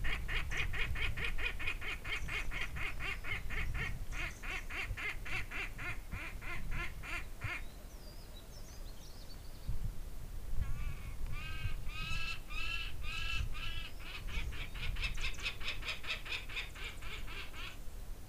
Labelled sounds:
Peregrine Falcon (Falco peregrinus)
- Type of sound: call
- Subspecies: radama
- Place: Mahajanga, cirque rouge, Madagascar
- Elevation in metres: 40
- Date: 2023-10-15 07:00